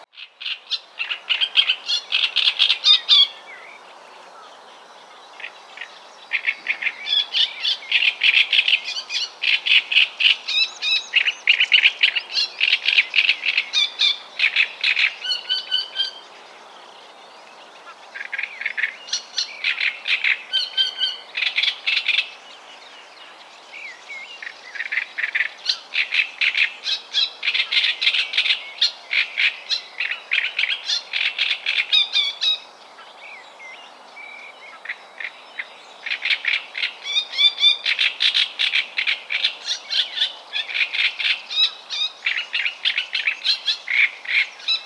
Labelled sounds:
Great Reed Warbler (Acrocephalus arundinaceus)
- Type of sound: song
- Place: Viikki-Vanhankaupunginlahti, Helsinki, Uusimaa, Finland
- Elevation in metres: 0
- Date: 2021-05-17 04:25